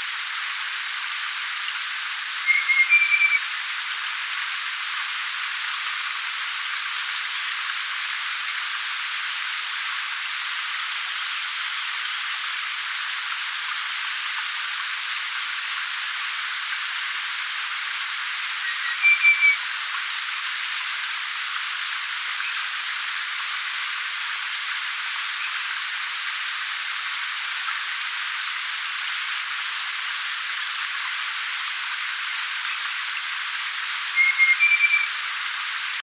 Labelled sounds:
Brown-chested Jungle Flycatcher (Cyornis brunneatus)
- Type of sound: song